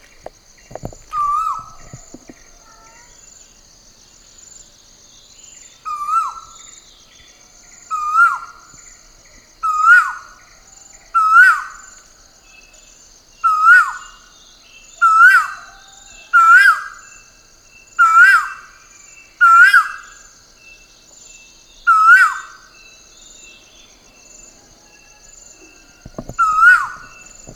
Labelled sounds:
Asian Koel (Eudynamys scolopaceus)
- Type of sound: song
- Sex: male
- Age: adult
- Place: Thalapuzha, Chungam, India
- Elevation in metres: 750
- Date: 2023-03-16 06:06
- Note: Near the church. Bird was on a tree